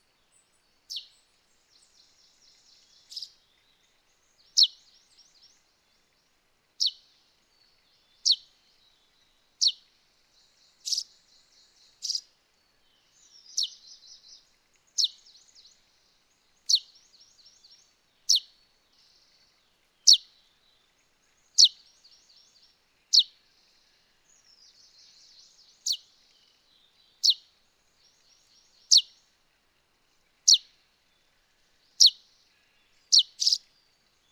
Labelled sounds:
Russet Sparrow (Passer cinnamomeus)